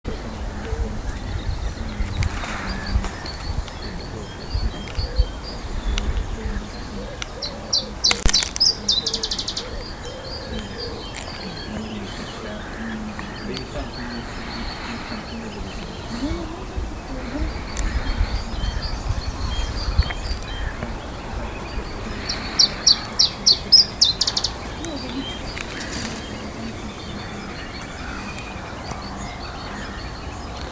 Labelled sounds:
Iberian Chiffchaff (Phylloscopus ibericus)
- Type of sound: song
- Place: Titchwell RSPB, United Kingdom
- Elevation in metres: 5
- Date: 2011-04-13 10:30
- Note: Possibly the same bird recorded in 2010